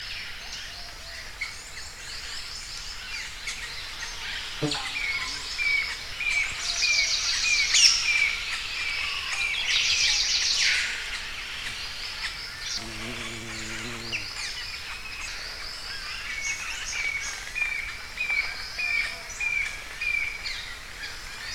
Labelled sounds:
Sclater's Antwren (Myrmotherula sclateri)
- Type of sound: song
- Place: Rio Cristalino Jungle Lodge, Mato Grosso, Brazil
- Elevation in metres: 200
- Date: 2005-07-21 09:00
- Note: ID certainty 100%. (Archiv. tape 372 side A track 23 seq. B)